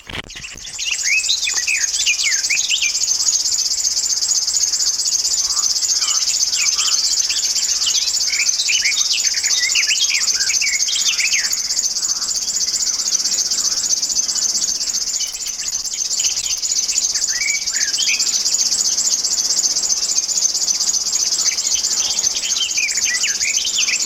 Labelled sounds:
River Warbler (Locustella fluviatilis)
- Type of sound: song
- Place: Turaŭ, Zhytkavichy District, Gomel Region, Belarus
- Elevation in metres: 120
- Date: 2019-05-20 08:20
- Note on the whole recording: from Turov Area, coordinates are NOT the exact location!